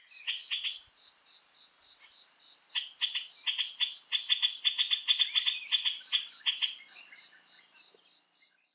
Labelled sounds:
Puff-throated Bulbul (Alophoixus pallidus)
- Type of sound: call
- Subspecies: henrici
- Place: Nakai Neua, Khammouane, Laos
- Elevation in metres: 650
- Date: 2021-07-12 08:00